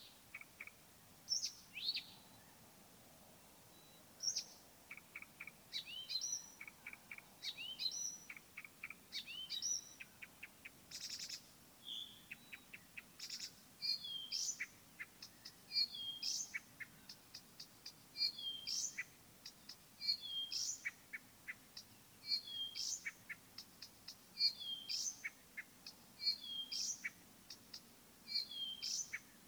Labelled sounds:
Blyth's Reed Warbler (Acrocephalus dumetorum)
- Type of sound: song